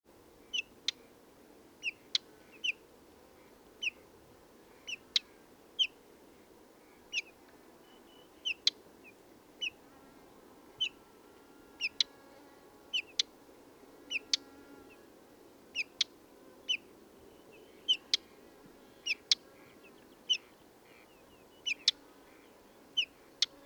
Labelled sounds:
Whinchat (Saxicola rubetra)
- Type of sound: alarm call
- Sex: female, male
- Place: Kråks skjutfält, Karlsborg, Västergötland, Sweden
- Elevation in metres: 100
- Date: 2014-06-18 22:45